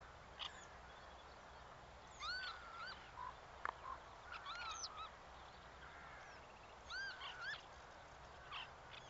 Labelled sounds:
White-winged Tern (Chlidonias leucopterus)
- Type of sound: call
- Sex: female
- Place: Cheboksarskiy rayon, Chuvashia, Russian Federation
- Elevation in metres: 80
- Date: 2013-05-22 11:30